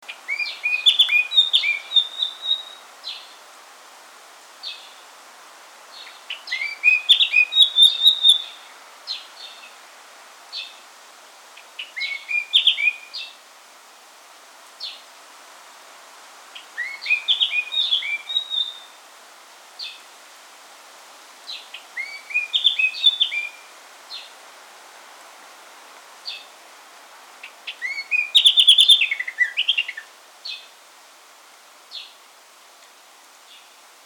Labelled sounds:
Chestnut-vented Warbler (Curruca subcoerulea)
- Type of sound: song
- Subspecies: orpheana
- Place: Benfontijn Gamereserve, Lejweleputswa, Free State, South Africa
- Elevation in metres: 1200
- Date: 2013-01-04